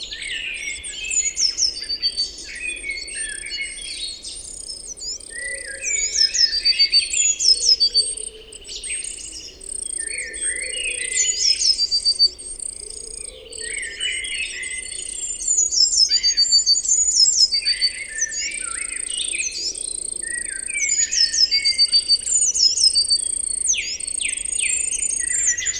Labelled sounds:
Coal Tit (Periparus ater)
- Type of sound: song
- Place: Tärnan, Uppland, Sweden
- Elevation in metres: 70
- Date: 2018-04-23 05:00